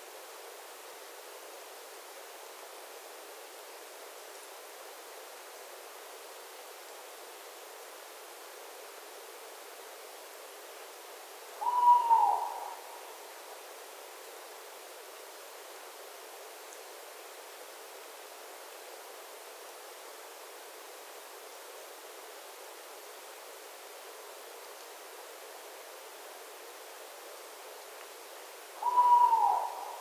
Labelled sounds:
Tawny Owl (Strix aluco)
- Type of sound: song